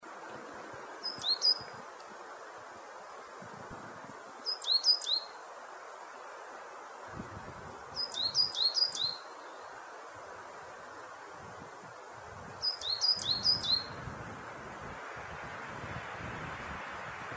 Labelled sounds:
Coal Tit (Periparus ater)
- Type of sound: call
- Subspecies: britannicus
- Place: United Kingdom Harwood Forest, Northumberland, United Kingdom
- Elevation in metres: 294
- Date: 2011-01-18 11:00